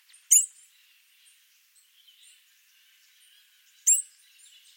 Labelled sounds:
Lacrimose Mountain Tanager (Anisognathus lacrymosus)
- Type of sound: call
- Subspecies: pallididorsalis
- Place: Cesar, Manaure, Serranía del Perijá, arriba de El Cinco, Colombia
- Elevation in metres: 2750
- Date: 2016-12-14 11:30